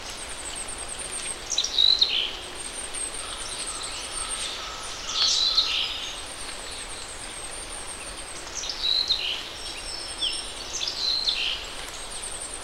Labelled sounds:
Mexican Chickadee (Poecile sclateri)
- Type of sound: song
- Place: Barranca Rancho Liebre, Sinaloa, Mexico
- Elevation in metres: 1900
- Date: 2002-04-03 11:00
- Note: ID certainty 90%. (Archiv. tape 146 side A track 3 seq. A)